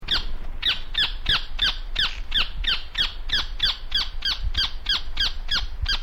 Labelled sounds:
Rufous Hornero (Furnarius rufus)
- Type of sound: alarm call
- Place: General location in Beni department, Beni, Bolivia
- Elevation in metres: 125
- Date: 1998-06-19 14:39